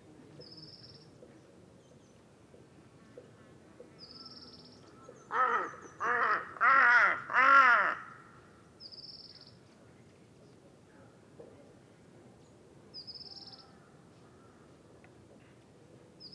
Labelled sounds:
Large-billed Crow (Corvus macrorhynchos)
- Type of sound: call